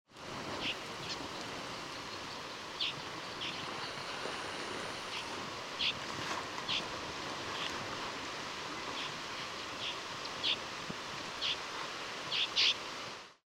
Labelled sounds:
Grey-rumped Swallow (Pseudhirundo griseopyga)
- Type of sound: call
- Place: Kalwelwa area, Mwinilunga, North-Western province, Zambia
- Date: 2019-09-21 09:30